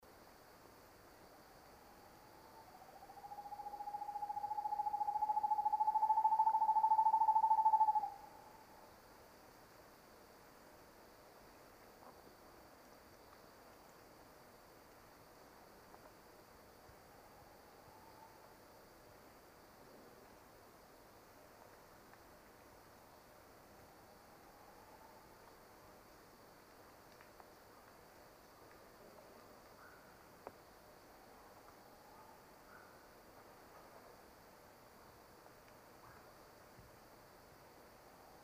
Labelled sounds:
Black-capped Screech Owl (Megascops atricapilla)
- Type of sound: song
- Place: Jejui-mi, RN Bosque Mbaracayú, Canindeyú, Paraguay
- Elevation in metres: 180
- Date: 1996-06-22 19:00
- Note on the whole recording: Bosque Alto, a unos 30 m del micrófono. Cielo parcialmente cubierto, luna en cuarto creciente, hoy cambió viento de sur a norte (en este momento), temperatura "fresca" c.17-18 ºC aprox